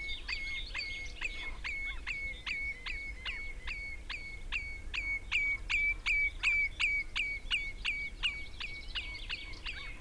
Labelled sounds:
Common Redshank (Tringa totanus)